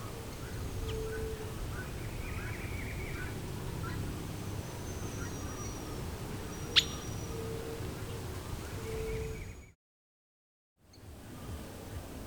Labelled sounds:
Streaked Flycatcher (Myiodynastes maculatus)
- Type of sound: call